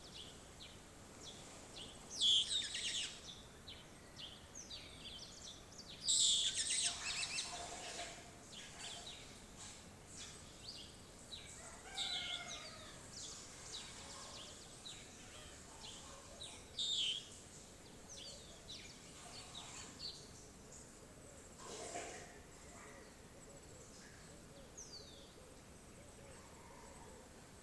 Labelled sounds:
Senegal Parrot (Poicephalus senegalus)
- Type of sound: call